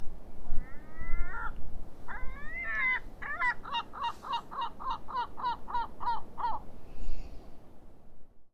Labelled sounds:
Yellow-legged Gull (Larus michahellis)
- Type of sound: call
- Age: adult
- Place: La Faute-sur-Mer, Vendée, Pays de la Loire, France
- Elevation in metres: 0
- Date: 2019-10-25 15:00